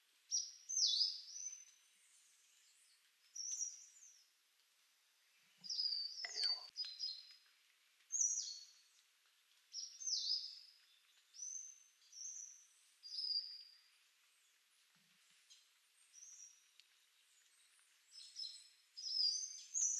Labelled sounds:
White-naped Brushfinch (Atlapetes albinucha)
- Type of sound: song